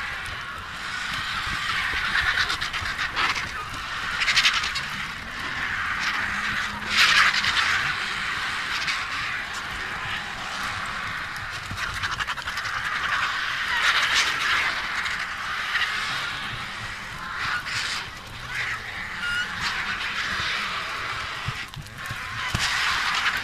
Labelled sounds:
Griffon Vulture (Gyps fulvus)
- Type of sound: call